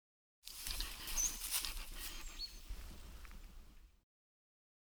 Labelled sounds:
Yellow-browed Warbler (Phylloscopus inornatus)
- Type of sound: flight call
- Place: Gmina Dzierzgowo, Mława County, Masovian Voivodeship, Poland
- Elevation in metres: 150
- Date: 2018-09-29 07:30